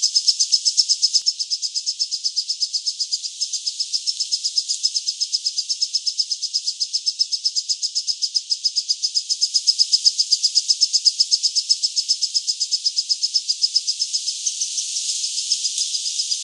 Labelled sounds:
Pemba Sunbird (Cinnyris pembae)
- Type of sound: alarm call